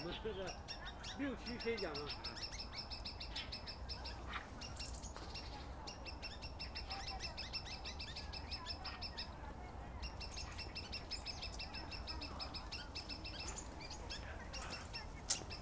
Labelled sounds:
Chinese Nuthatch (Sitta villosa)